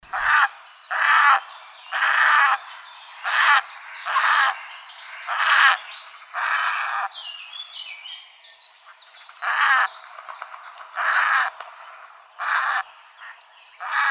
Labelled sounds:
Grey Heron (Ardea cinerea)
- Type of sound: call
- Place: Joyeux, Ain, Auvergne-Rhône-Alpes, France
- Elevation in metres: 280
- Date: 2014-04-29 07:00